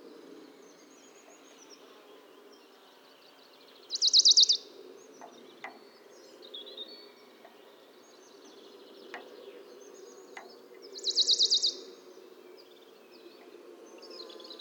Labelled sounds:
Western Bonelli's Warbler (Phylloscopus bonelli)
- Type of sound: song